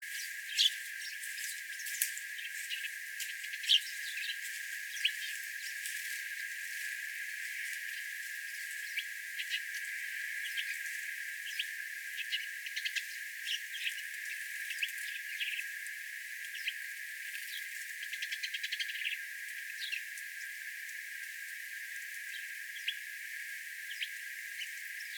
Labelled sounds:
Eurasian Tree Sparrow (Passer montanus)
- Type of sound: call, song
- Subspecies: montanus
- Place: Cheboksary, gorod Cheboksary, Республика Чувашская - Чувашия, Russian Federation
- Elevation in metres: 190
- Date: 2014-11-12 11:30